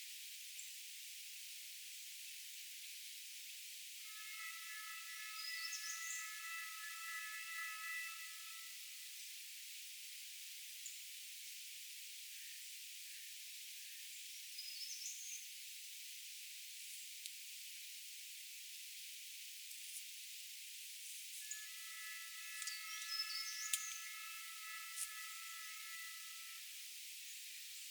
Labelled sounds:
Great Tit (Parus major)
- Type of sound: song